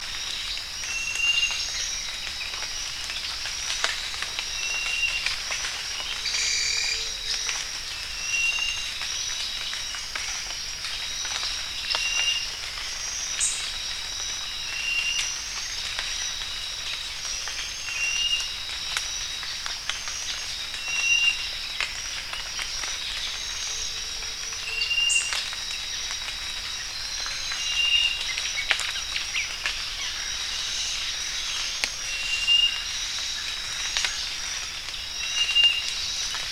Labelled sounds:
Tawny-crowned Greenlet (Tunchiornis ochraceiceps)